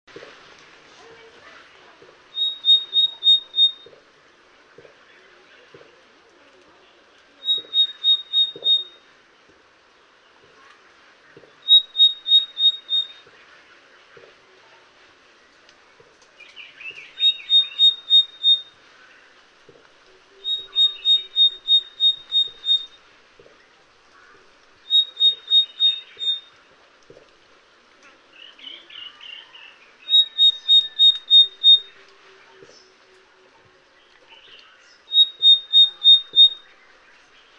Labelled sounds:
Red-cheeked Wattle-eye (Platysteira blissetti)
- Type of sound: song
- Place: Nyamibe Forest Central-East entrance, Ghana
- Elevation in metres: 190
- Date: 2016-01-16 12:23
- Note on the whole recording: Bird nearby in cocoa tree, 2 m above ground